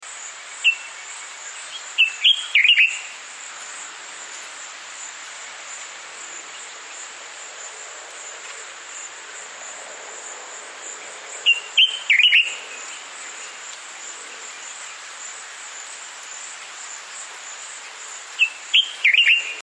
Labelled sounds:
Dark-capped Bulbul (Pycnonotus tricolor)
- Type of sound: song
- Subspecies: tricolor
- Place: Popa Falls, Namibia
- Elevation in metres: 1000
- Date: 2009-11-21 15:29